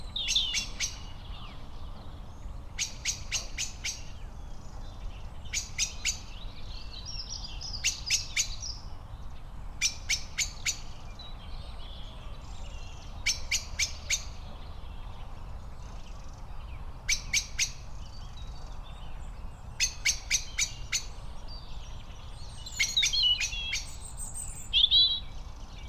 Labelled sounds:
Common Blackbird (Turdus merula)
- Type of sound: alarm call, call
- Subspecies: merula
- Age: adult
- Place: Ryedale District, (near Helperthorpe), North Yorkshire, England, United Kingdom
- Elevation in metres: 80
- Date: 2020-02-14 07:03
- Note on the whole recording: Blackbird call ... SASS to Zoom H5 ... not filtered ... background noise ... taken from extended recording